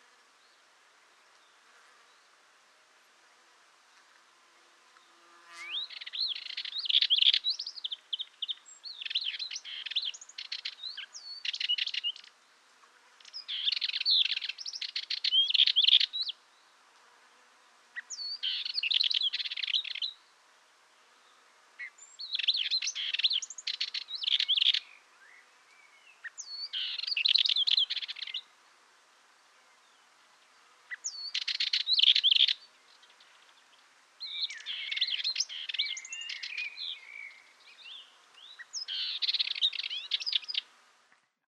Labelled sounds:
Dartford Warbler (Curruca undata)
- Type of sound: song